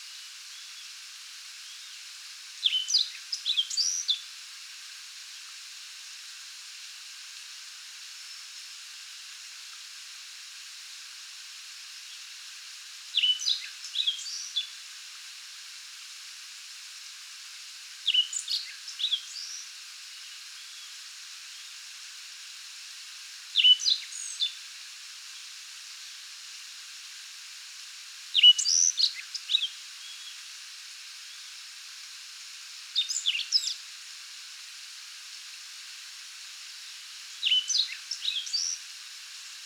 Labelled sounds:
Orange-billed Nightingale-Thrush (Catharus aurantiirostris)
- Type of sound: song